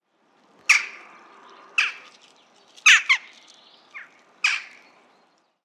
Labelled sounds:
Western Jackdaw (Coloeus monedula)
- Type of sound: call
- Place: Umeå stad, Västerbottens län, Sweden
- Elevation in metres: 10
- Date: 2022-01-11 13:00